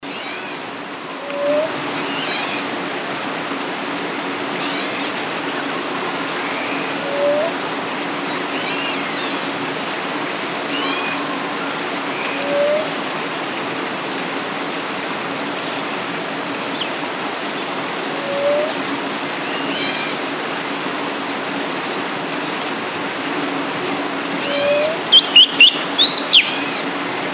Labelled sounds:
Maroon Oriole (Oriolus traillii)
- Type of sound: song
- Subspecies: ardens
- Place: Wulai Waterfall, Wulai Township, Taipei County, Taiwan
- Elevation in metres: 240
- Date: 2014-04-28 12:02